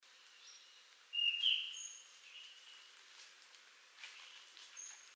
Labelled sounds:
Guatemalan Tyrannulet (Zimmerius vilissimus)
- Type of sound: song
- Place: Campamento El Triunfo, Chiapas, Mexico
- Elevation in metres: 2000
- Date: 2015-03-25 09:25